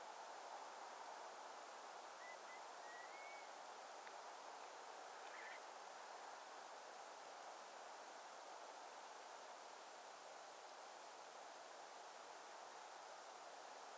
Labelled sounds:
Eurasian Whimbrel (Numenius phaeopus)
- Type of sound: nocturnal flight call